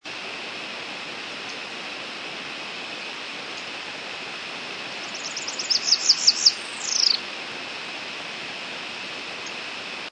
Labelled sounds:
Tropical Parula (Setophaga pitiayumi)
- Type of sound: call, song
- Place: Porteiras, Altinho, Pernambuco, Brazil
- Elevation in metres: 460
- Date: 2006-02-06 07:20